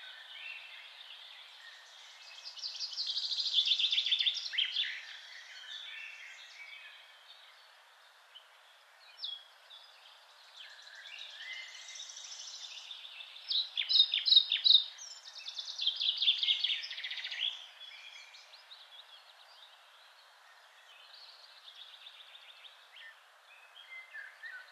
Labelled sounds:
Common Chaffinch (Fringilla coelebs)
- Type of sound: song